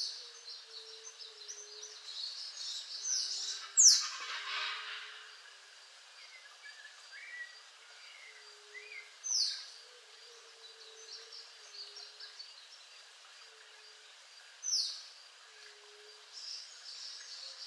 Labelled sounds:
Rose-throated Becard (Pachyramphus aglaiae)
- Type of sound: call